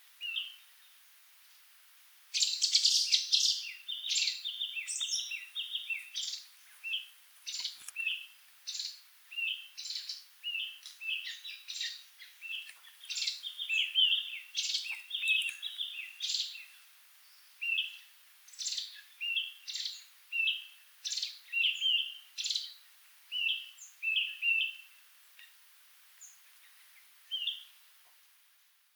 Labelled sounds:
Orange-bellied Leafbird (Chloropsis hardwickii)